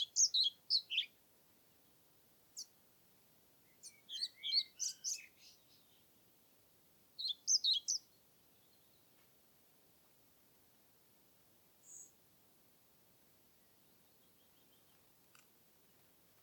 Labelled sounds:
European Pied Flycatcher (Ficedula hypoleuca)
- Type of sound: song